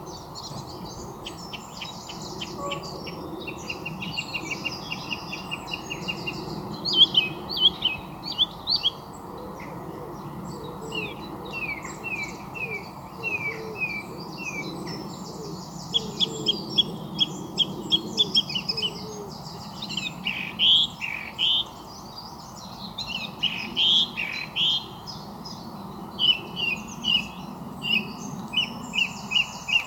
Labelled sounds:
Song Thrush (Turdus philomelos)
- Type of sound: song